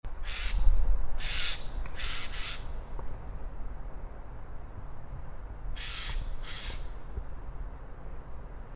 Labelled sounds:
Eurasian Jay (Garrulus glandarius)
- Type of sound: alarm call
- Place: Kudowa-Zdrój, kłodzki, Województwo dolnośląskie, Poland
- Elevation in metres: 360
- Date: 2017-12-29 12:30